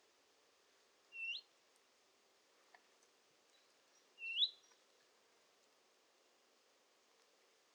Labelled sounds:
Willow Warbler (Phylloscopus trochilus)
- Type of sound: call, flight call
- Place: Rochefort-en-Yvelines, Yvelines, Île-de-France, France
- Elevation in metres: 110
- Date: 2020-05-16 21:00